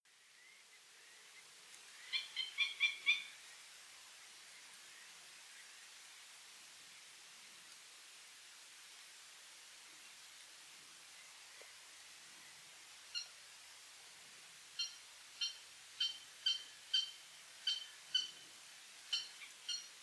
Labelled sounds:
Black-winged Stilt (Himantopus himantopus)
- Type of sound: call
- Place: Birieux, La Dombes, Ain, France
- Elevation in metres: 280
- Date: 2014-08-02 08:00